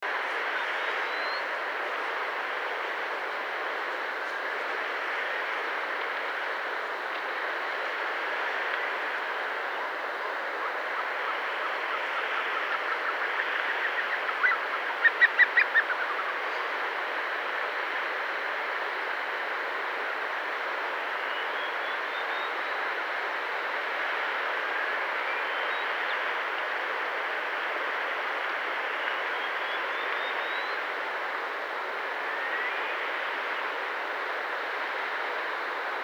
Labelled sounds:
Caucasian Snowcock (Tetraogallus caucasicus)
- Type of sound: call, song
- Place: Stepantsminda, Mtskheta-Mtianeti, Georgia
- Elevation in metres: 3000
- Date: 2009-05-28 09:30